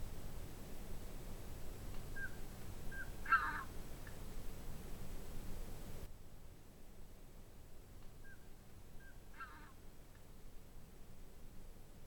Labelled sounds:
Common Scoter (Melanitta nigra)
- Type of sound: call, flight call, nocturnal flight call
- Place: Stiens, Leeuwarden, Friesland, Netherlands
- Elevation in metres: 0
- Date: 2021-10-08 02:51
- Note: Zoom H5 nocmig recording. First halve noise reduction/amplification. Second halve unedited. Twice the same sound. I would like to know what the two repeated calls are, not Anser albifrons